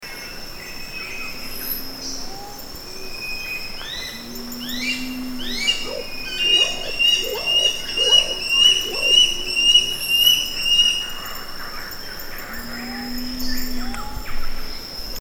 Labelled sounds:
Variable Goshawk (Accipiter hiogaster)
- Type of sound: call
- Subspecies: pulchellus
- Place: Mt Austen, Guadalcanal, Solomon Islands
- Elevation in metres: 300
- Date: 2015-09-20 06:55